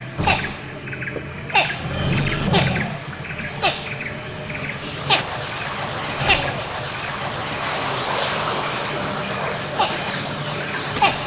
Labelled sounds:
Wrinkled Hornbill (Rhabdotorrhinus corrugatus)
- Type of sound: call
- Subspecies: corrugatus
- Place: Menanggol tributary, Lower Kinabatangan River, Sabah, Borneo, Malaysia
- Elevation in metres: 10
- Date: 2013-08-21 08:00